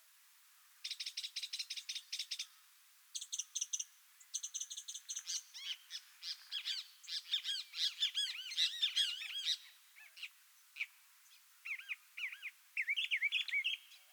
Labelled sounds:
Northern Mockingbird (Mimus polyglottos)
- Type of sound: song